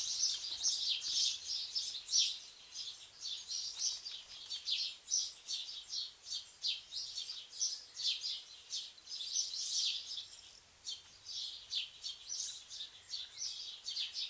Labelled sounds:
House Sparrow (Passer domesticus)